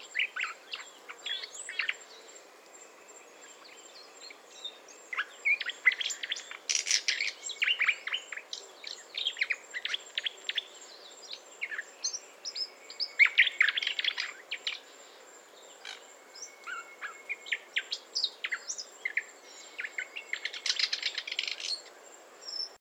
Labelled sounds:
Thrush Nightingale (Luscinia luscinia)
- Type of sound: subsong